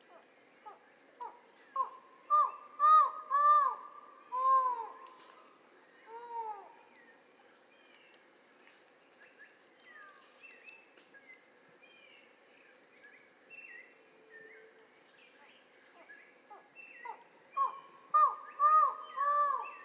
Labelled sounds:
Collared Forest Falcon (Micrastur semitorquatus)
- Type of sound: call